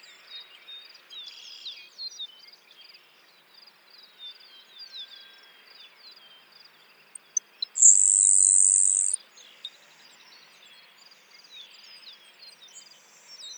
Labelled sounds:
Grasshopper Sparrow (Ammodramus savannarum)
- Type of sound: song